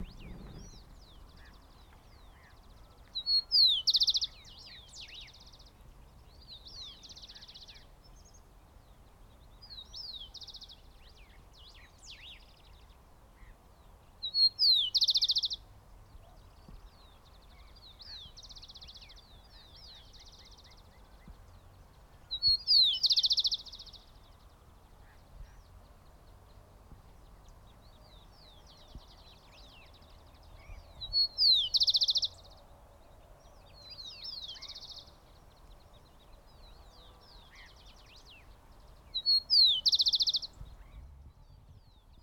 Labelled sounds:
Rufous-collared Sparrow (Zonotrichia capensis)
- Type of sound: song
- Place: Mina Clavero, Córdoba, Argentina
- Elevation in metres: 900
- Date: 2021-10-09 08:00